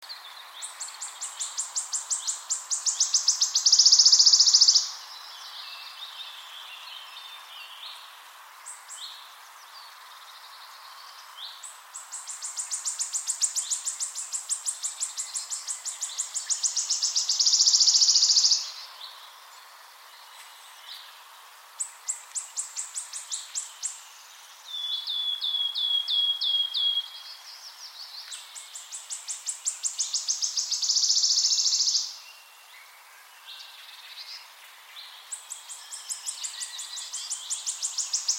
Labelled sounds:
Wood Warbler (Phylloscopus sibilatrix)
- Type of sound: song
- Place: Jerikonmäki, Kirkkonummi, Uusimaa, Finland
- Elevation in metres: 40
- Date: 2015-05-16 06:15